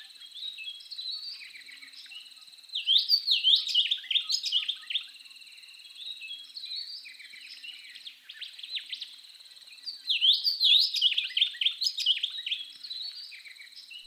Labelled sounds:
Shy Heathwren (Hylacola cauta)
- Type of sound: song